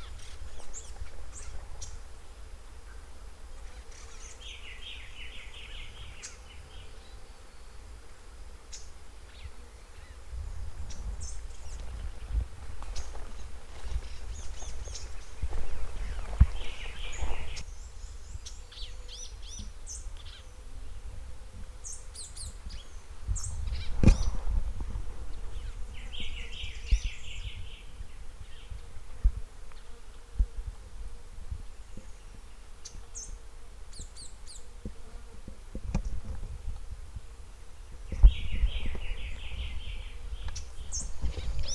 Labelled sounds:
Black-goggled Tanager (Trichothraupis melanops)
- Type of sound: song